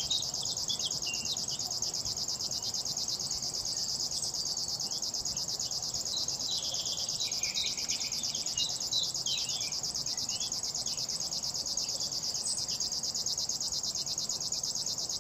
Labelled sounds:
River Warbler (Locustella fluviatilis)
- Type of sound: song